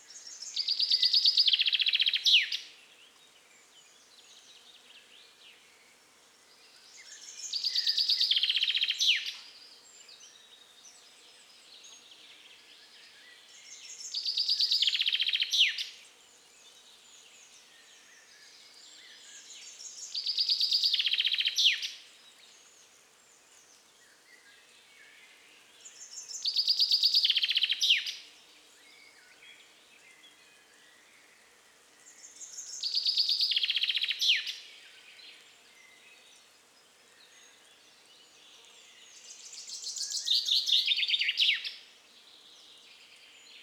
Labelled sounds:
Common Chaffinch (Fringilla coelebs)
- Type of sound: song